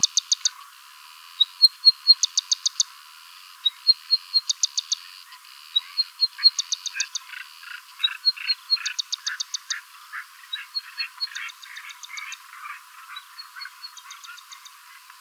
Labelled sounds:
Cloud Cisticola (Cisticola textrix)
- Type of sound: song
- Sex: male
- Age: adult
- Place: City of Matlosana (near Hauptsrus), Southern DC, North West, South Africa
- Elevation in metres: 1500
- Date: 2020-12-24 06:30
- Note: Calling from bare open area surrounding a large pan